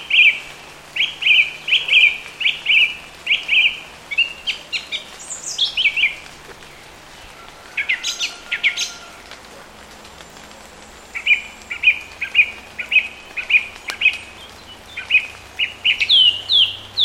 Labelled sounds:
Song Thrush (Turdus philomelos)
- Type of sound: song